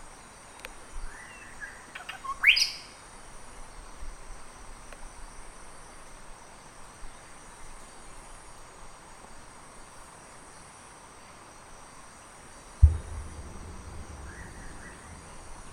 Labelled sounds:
Rufous Shrikethrush (Colluricincla rufogaster)
- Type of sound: call
- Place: Wooroonooran, Cairns Regional, Queensland, Australia
- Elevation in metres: 360
- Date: 2010-10-12 06:30